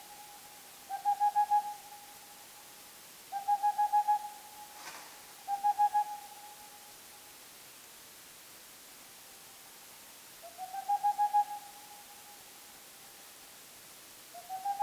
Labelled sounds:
Boreal Owl (Aegolius funereus)
- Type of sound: song